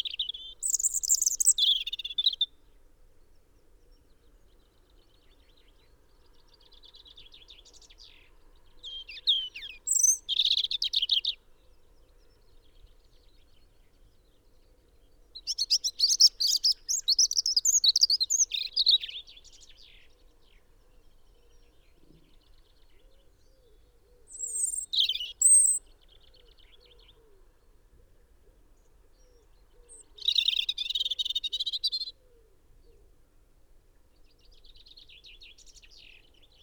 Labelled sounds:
European Robin (Erithacus rubecula)
- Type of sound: song